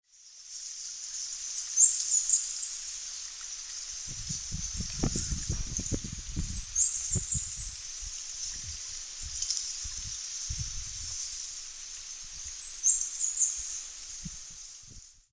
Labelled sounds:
Chestnut-capped Brushfinch (Arremon brunneinucha)
- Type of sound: Call
- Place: Machu Picchu, Cuzco, Peru
- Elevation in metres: 2000
- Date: 2011-11-06 6:00
- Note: Arremon brunneinucha?